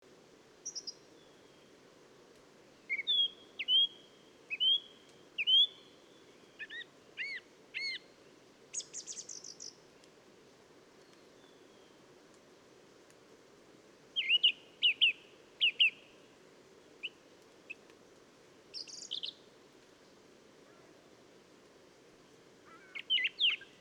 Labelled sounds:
Song Thrush (Turdus philomelos)
- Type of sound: song
- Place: Awatuna, Westland District, West Coast, New Zealand
- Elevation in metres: 130
- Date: 2013-10-16 07:00